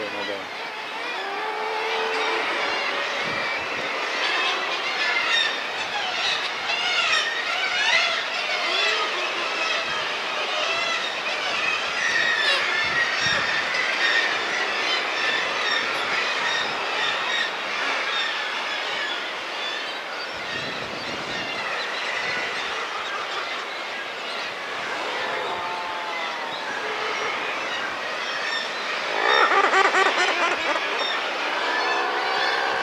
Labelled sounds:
Thick-billed Murre (Uria lomvia)
- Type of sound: alarm call, call, song
- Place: Westfjords Region, Iceland
- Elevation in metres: 140
- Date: 2018-07-19 22:00